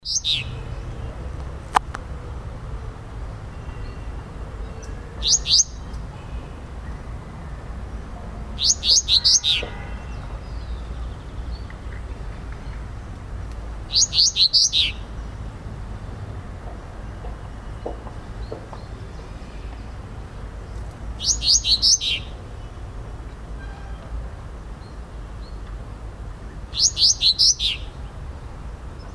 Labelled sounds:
Parrot-billed Seedeater (Sporophila peruviana)
- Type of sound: song
- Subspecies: peruviana
- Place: Trujillo Province, La Libertad Region, Peru
- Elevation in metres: 60
- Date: 2014-01-07 16:30